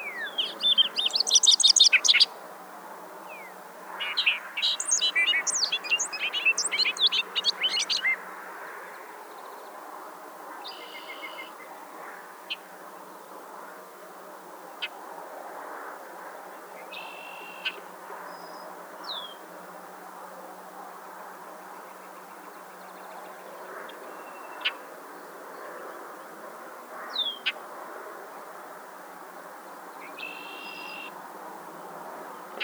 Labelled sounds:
Bobolink (Dolichonyx oryzivorus)